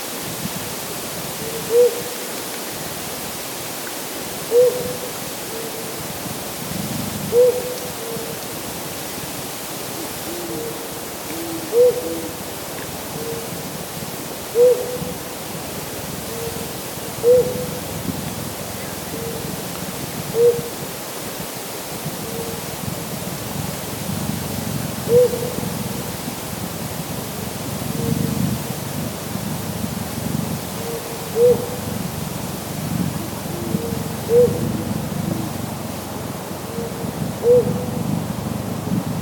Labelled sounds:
Flammulated Owl (Psiloscops flammeolus)
- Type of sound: call
- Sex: male
- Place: Cedar Spring, San Gabriel Mountains, Los Angeles County, California, United States
- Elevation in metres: 2100
- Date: 2019-06-25 23:14
- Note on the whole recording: Two flammulated owls recorded in open forest in an area with white fir, Jeffrey pine, sugar pine, and incense cedar. Spontaneous vocalizations. The microphone was pointed at the closer flammulated owl; the second one was more distant and at an angle of about 60 degrees to the left of the first one. A great horned owl is also audible occasionally. The GHOW was hundreds of meters away and roughly 30 deg to the right of where the microphone was pointed. Equipment: Sony PCM-M10 and a Sennheiser ME67. Edits: trimmed and normalized to -3 dB